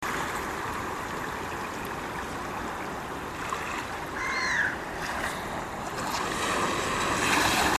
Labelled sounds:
Black-headed Gull (Chroicocephalus ridibundus)
- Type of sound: call
- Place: Praia Norte, Viana do Castelo, Portugal
- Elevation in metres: 0
- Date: 2018-07-28 15:59
- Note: Feeding himself by swimming near the surf at high tide